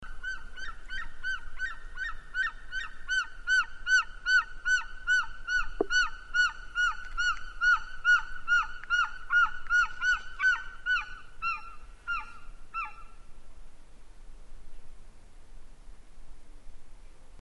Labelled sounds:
White-winged Guan (Penelope albipennis)
- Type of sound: call
- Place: Chaparri Lodge, Lambayeque, Peru
- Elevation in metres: 440
- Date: 2011-05-09 18:05
- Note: Down the road from the bungalows - bird giving long call in flight between treetops about 100m distant